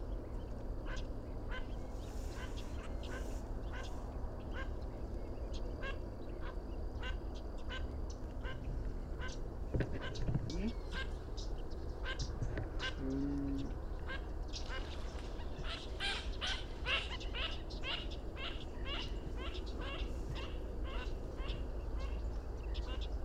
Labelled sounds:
Cinnamon Teal (Spatula cyanoptera)
- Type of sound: call